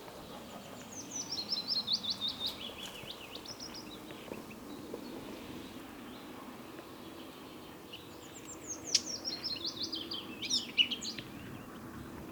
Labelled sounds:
Eurasian Blackcap (Sylvia atricapilla)